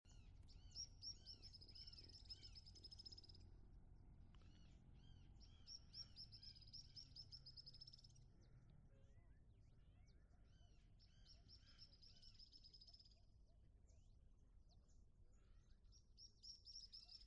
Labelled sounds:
Stripe-crowned Spinetail (Cranioleuca pyrrhophia)
- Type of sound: song
- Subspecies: striaticeps
- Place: W of Comarapa, Santa Cruz dept., Bolivia
- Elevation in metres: 2200
- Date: 2016-09-09 06:30